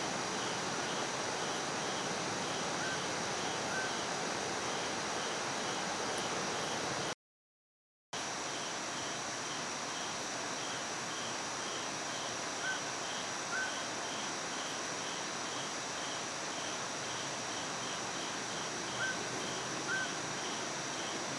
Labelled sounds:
Mountain Scops Owl (Otus spilocephalus)
- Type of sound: song